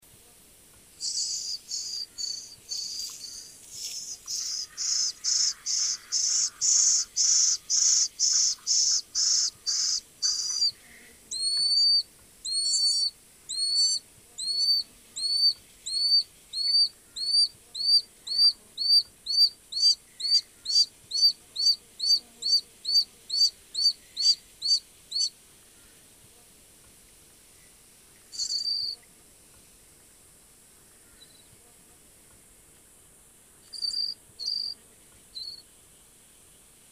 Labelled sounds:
Lanceolated Monklet (Micromonacha lanceolata)
- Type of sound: begging calls and song
- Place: Yasuní Research Station, Parque Nacional Yasuní, Orellana, Ecuador
- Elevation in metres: 250
- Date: 2010-08-20 12:40
- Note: begging calls given from young in a nest burrow while an adult sat outside near the ground and sang